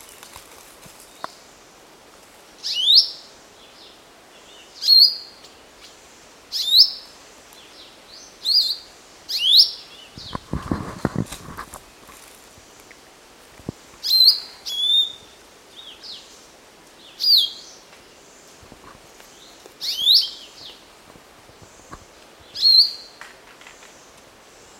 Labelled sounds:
Principe Seedeater (Crithagra rufobrunnea)
- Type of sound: call